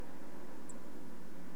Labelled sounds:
Song Thrush (Turdus philomelos)
- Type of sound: nocturnal flight call
- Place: Beaumont-lès-Valence, Drôme, Auvergne-Rhône-Alpes, France
- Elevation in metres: 150
- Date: 2020-03-23 02:20